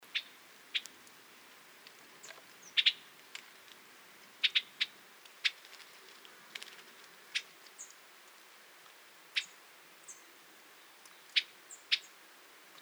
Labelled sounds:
Eastern Bluebird (Sialia sialis)
- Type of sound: call
- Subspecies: fulva
- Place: near Maicoba, Sonora, Mexico
- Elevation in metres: 1500
- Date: 2013-08-15 15:38